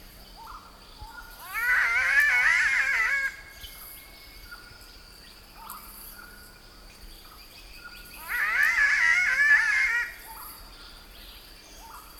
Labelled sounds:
Black-eared Catbird (Ailuroedus melanotis)
- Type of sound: song
- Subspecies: melanotis
- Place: Wasur National Park, Papua, Indonesia
- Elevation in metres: 10
- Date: 2012-09-16 05:19
- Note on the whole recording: This lowland form of the Transfly region is sometimes considered a seperate species (Black-eared Catbird)